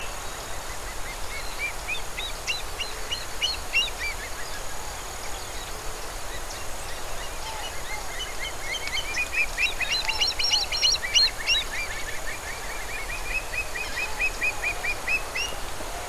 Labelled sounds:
Common Black Hawk (Buteogallus anthracinus)
- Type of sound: call, long call
- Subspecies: subtilis
- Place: Boca del Cielo, Chiapas 0 -, Mexico
- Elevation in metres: 20
- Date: 2001-03-17 10:30